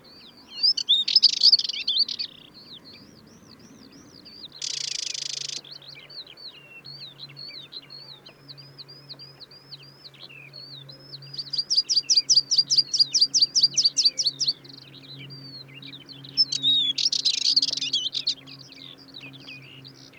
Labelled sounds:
Spectacled Warbler (Curruca conspicillata)
- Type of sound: song